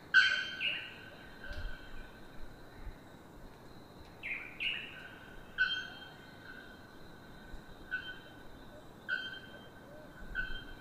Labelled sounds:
Bare-throated Bellbird (Procnias nudicollis)
- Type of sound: song